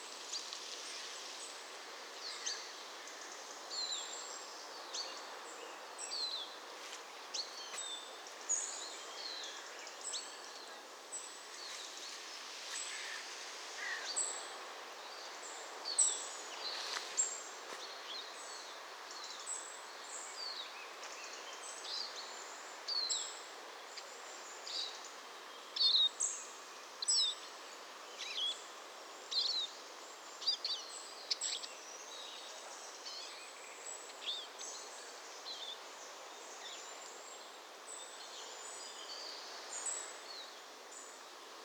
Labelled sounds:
Eurasian Siskin (Spinus spinus)
- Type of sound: Redpoll mimicry, call, flight call, various complex calls in fly
- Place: Ville-d'Avray, Hauts-de-Seine, Île-de-France, France
- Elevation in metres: 130
- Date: 2020-11-14 07:30